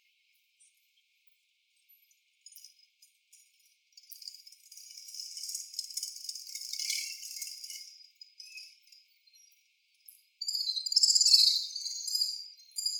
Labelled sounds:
House Swift (Apus nipalensis)
- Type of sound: call